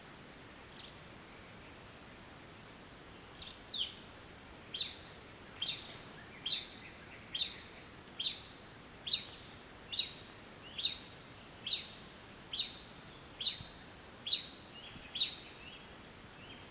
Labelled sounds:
Least Honeyguide (Indicator exilis)
- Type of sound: song
- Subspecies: pachyrhynchus
- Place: Semuliki Forest NP, Uganda
- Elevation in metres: 700
- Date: 2023-07-04 12:30